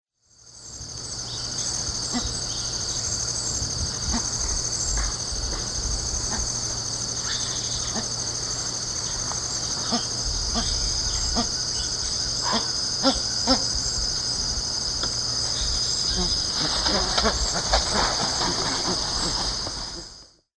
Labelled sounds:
Rufescent Tiger Heron (Tigrisoma lineatum)
- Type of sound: calls
- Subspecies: lineatum
- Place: Sucumbíos: 'La Selva Jungle Lodge', n bank Río Napo, Ecuador
- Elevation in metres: 220